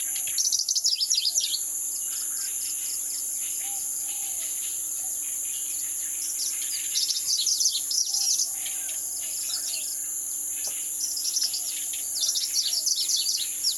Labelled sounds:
Pallas's Grasshopper Warbler (Helopsaltes certhiola)
- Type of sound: song
- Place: Kranji Marshes, Singapore
- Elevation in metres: 10
- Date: 2022-04-08 08:30